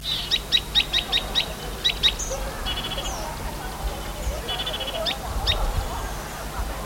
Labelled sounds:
Chinese Nuthatch (Sitta villosa)
- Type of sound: song
- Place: China probably near Xining, China